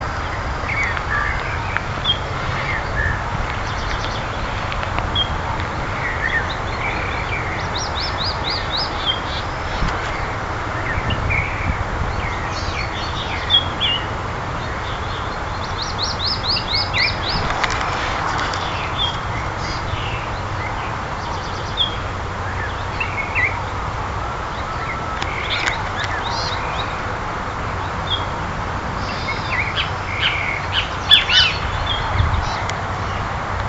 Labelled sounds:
Yellow Oriole (Icterus nigrogularis)
- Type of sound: call, song
- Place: Jiménez, Lara, Venezuela
- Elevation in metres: 700
- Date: 2011-03-17 08:00